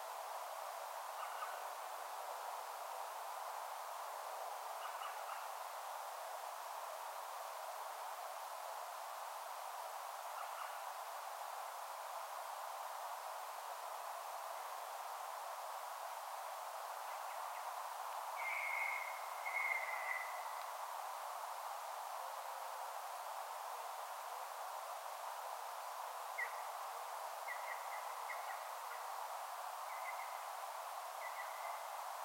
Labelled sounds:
European Green Woodpecker (Picus viridis)